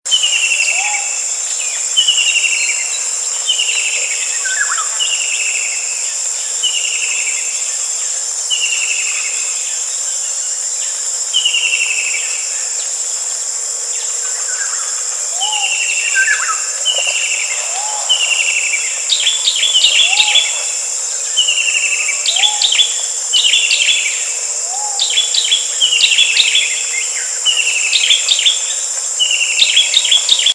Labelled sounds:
White-throated Kingfisher (Halcyon smyrnensis)
- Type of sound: song
- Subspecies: perpulchra
- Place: Siberut Utara, Kabupaten Kepulauan Mentawai, Sumatera Barat, Indonesia
- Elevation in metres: 30
- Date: 2018-07-02 06:30